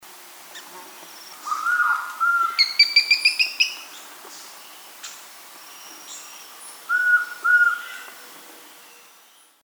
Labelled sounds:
East Brazilian Pygmy Owl (Glaucidium minutissimum)
- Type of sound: song
- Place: Parque Estadual Intervales. Barra Grande, Brazil
- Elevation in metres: 800
- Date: 2002-08-12 17:46
- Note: Secondary montane forest. About 30 m above ground